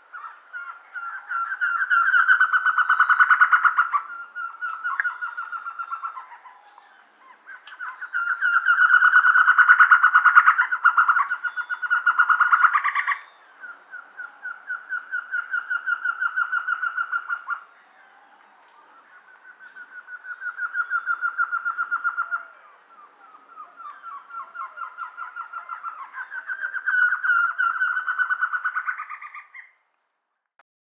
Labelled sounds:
White-tailed Trogon (Trogon chionurus)
- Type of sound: song